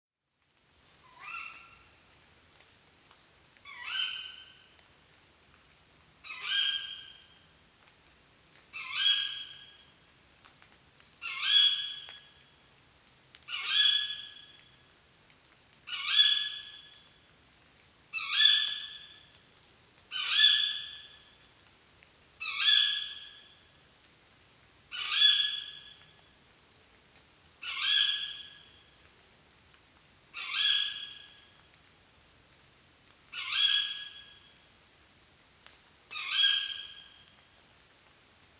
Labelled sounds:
Tawny Owl (Strix aluco)
- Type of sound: call
- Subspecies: willkonskii
- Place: Ziarat, Golestan Province, Iran
- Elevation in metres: 1200
- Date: 2022-04-26 23:00
- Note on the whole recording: High-pass filtered. ls-5 + stereo clippy em272